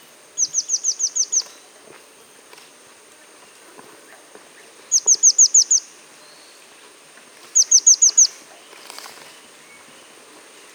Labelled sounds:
Inambari Gnatcatcher (Polioptila attenboroughi)
- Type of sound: song
- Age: adult
- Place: Humaitá, Amazonas, Brazil
- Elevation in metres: 60
- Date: 2023-09-28 10:00